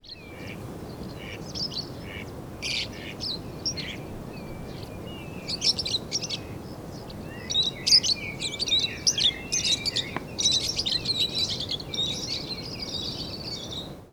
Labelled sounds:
Fischer's Lovebird (Agapornis fischeri)
- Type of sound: flight call
- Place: Luz de Tavira, Tavira, Faro, Portugal
- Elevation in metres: 0
- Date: 2023-04-17 18:37